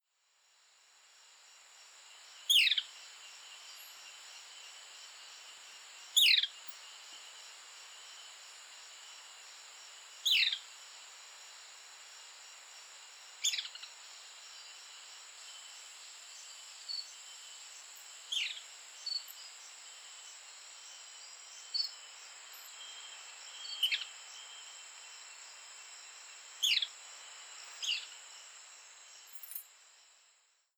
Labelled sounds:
White-bearded Manakin (Manacus manacus)
- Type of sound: call
- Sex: female
- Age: adult
- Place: RN Canon del Rio Claro, Colombia
- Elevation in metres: 360
- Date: 2022-07-01 18:09